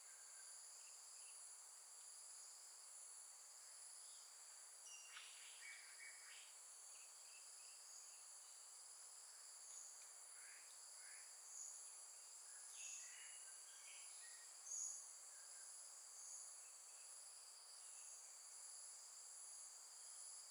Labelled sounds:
Banded Broadbill (Eurylaimus javanicus)